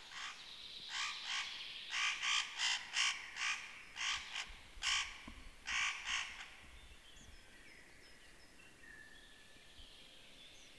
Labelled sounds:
Spotted Nutcracker (Nucifraga caryocatactes)